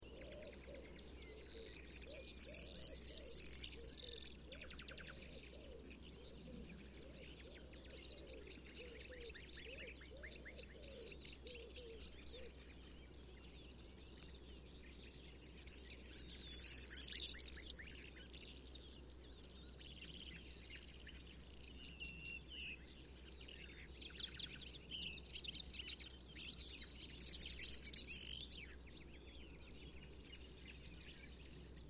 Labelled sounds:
Corn Bunting (Emberiza calandra)
- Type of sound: song
- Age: adult
- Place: Anoia (near Els Prats de Rei), Barcelona, Catalunya, Spain
- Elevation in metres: 600
- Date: 2021-06-04 09:30